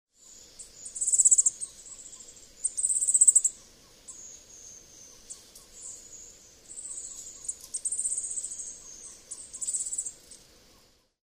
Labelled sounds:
White-throated Oxylabes (Oxylabes madagascariensis)
- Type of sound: call
- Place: Ranomafana National Park, Fianarantsoa, Madagascar
- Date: 2012-10-20 14:00